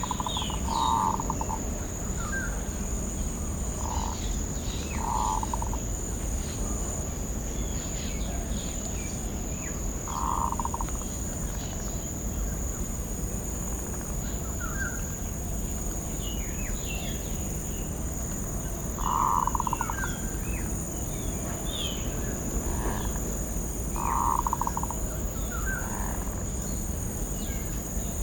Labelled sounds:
Zebra Dove (Geopelia striata)
- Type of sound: call
- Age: adult
- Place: Bahtera Track, Singapore
- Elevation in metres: 10
- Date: 2021-07-31 09:00
- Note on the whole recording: A pair was calling